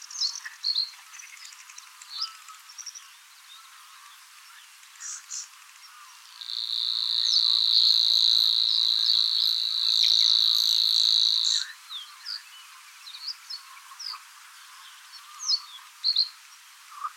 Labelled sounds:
Savi's Warbler (Locustella luscinioides)
- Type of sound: song